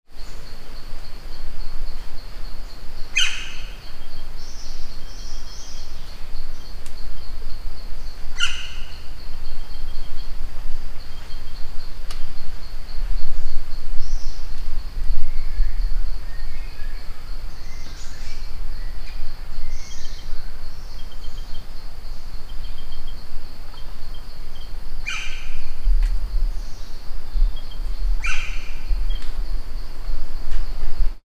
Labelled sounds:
Greater Yellownape (Chrysophlegma flavinucha)
- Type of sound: call
- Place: Nine Mile north transect, Alaungdaw Kathapa National Park, Myanmar
- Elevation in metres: 590
- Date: 2006-09-18 12:10